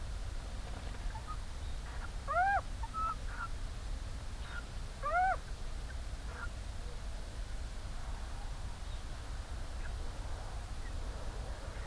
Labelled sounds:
Little Owl (Athene noctua)